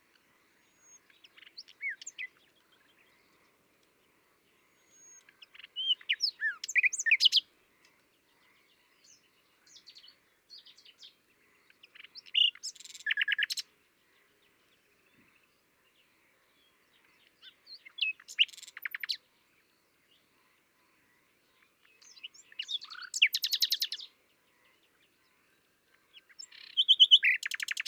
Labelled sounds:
Common Nightingale (Luscinia megarhynchos)
- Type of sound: song